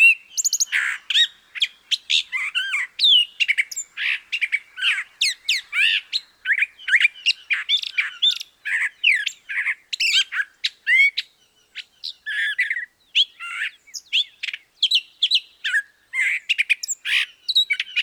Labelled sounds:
Long-billed Thrasher (Toxostoma longirostre)
- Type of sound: song